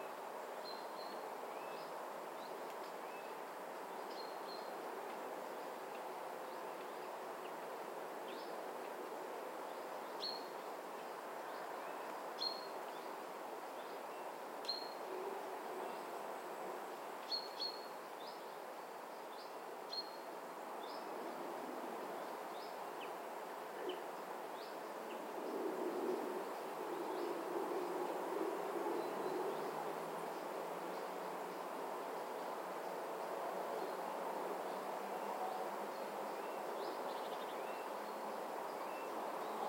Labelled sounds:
Eurasian Blackcap (Sylvia atricapilla)